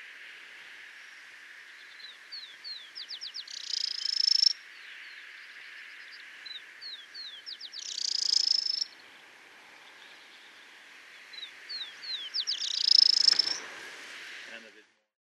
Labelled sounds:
Austral Canastero (Asthenes anthoides)
- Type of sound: song